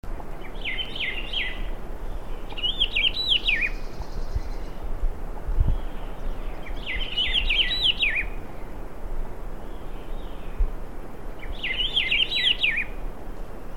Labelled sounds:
Rufous-browed Peppershrike (Cyclarhis gujanensis)
- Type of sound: song
- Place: just below Laquipampa, Ferrenafe, Lambayeque, Peru
- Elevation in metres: 1000
- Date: 2006-06-14 4:40